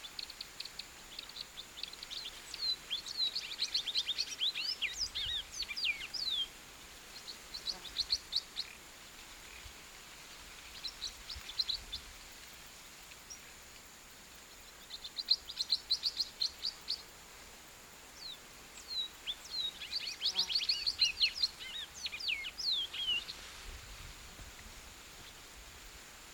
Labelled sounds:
Great-billed Seed Finch (Sporophila maximiliani)
- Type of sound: song
- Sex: male
- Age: adult
- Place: Beni Department, Bolivia
- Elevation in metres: 160
- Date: 2022-01-30 14:54